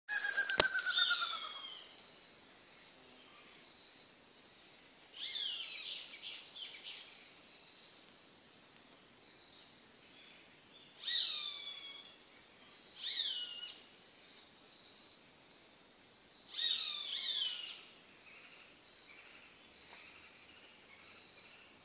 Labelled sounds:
Roadside Hawk (Rupornis magnirostris)
- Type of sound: call
- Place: Col. Santa Monica, San Pedro Sula, Honduras
- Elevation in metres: 90
- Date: 2014-08-03 08:00
- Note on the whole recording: Two individuals vocalizing for a very long period of time. The vocalizations started before the recording and continued for many more minutes after the end of the recording